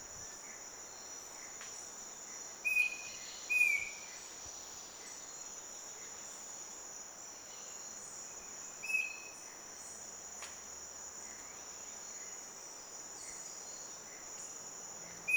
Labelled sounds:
Chestnut-backed Antbird (Poliocrania exsul)
- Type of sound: song